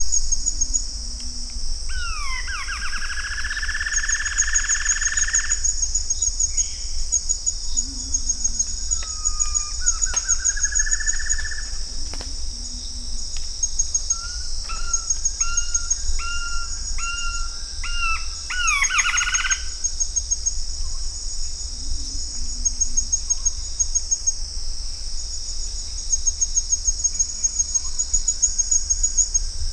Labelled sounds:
Common Paradise Kingfisher (Tanysiptera galatea)
- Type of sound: song
- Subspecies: galatea
- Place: Waigeo, West Papua, Indonesia
- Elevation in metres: 150
- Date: 2015-07-10